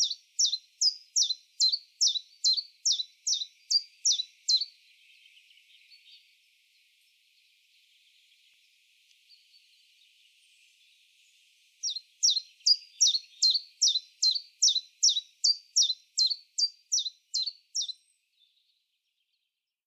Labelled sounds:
Common Chiffchaff (Phylloscopus collybita)
- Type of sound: song